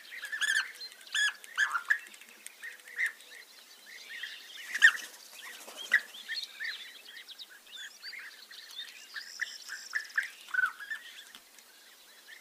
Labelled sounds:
European Bee-eater (Merops apiaster)